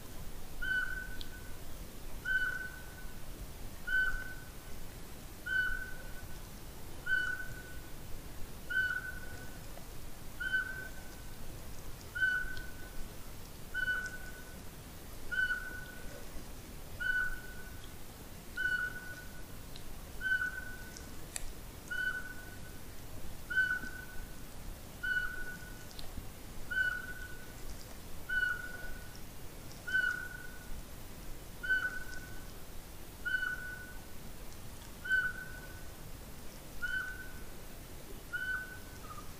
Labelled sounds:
Eurasian Pygmy Owl (Glaucidium passerinum)
- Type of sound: song
- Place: Stolowe Mts. National Park, near Kudowa-Zdroj, Poland
- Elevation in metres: 700
- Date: 2017-02-01 6:40